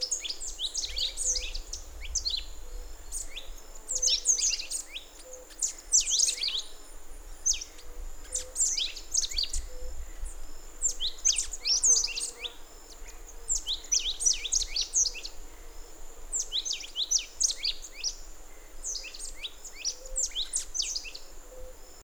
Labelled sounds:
White-vented Euphonia (Euphonia minuta)
- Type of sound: song